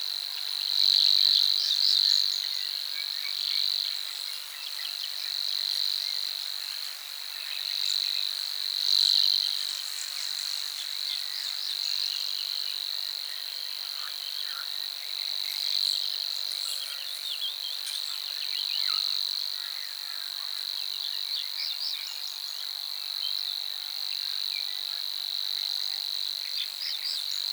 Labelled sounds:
Savi's Warbler (Locustella luscinioides)
- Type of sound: song